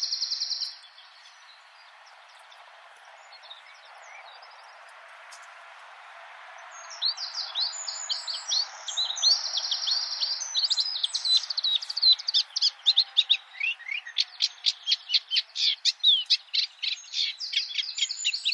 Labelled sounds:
Eurasian Reed Warbler (Acrocephalus scirpaceus)
- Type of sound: song